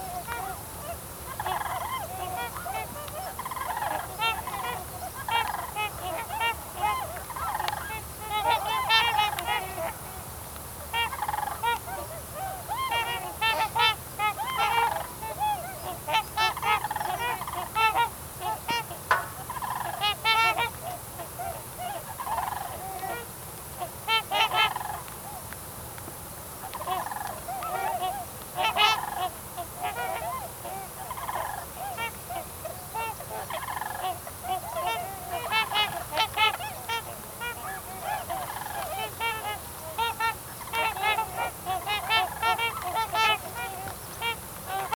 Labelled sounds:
Trumpeter Swan (Cygnus buccinator)
- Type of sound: call